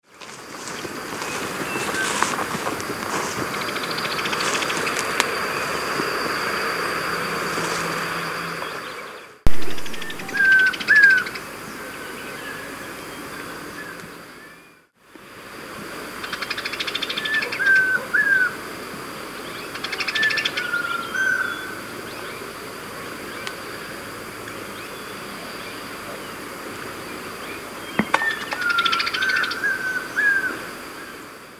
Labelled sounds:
Shiny Cowbird (Molothrus bonariensis)
- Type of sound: call
- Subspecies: occidentalis
- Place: Azuay: upper Yunguilla Valley, Ecuador
- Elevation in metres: 1650
- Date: 2002-03-03